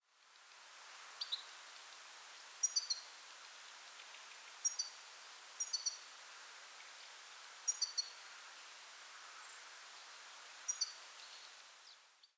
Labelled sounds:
European Goldfinch (Carduelis carduelis)
- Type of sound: call
- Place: Bukowina Tatrzańska Wierch Spiski (near Bukowina Tatrzańska), Powiat tatrzański, małopolskie, Poland
- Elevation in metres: 850
- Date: 2019-08-10 06:10
- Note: Rural area, high pass filter 2800 Hz 12 dB, ZOOM H1n